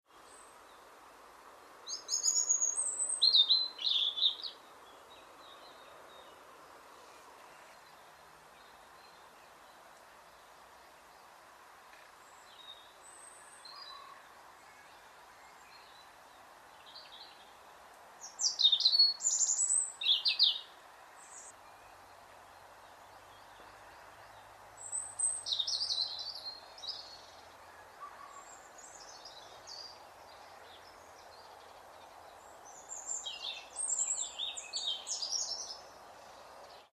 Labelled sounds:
European Robin (Erithacus rubecula)
- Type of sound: song
- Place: Sete Fontes, São Victor (near Braga) Braga, Portugal
- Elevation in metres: 220
- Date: 2019-05-16 12:02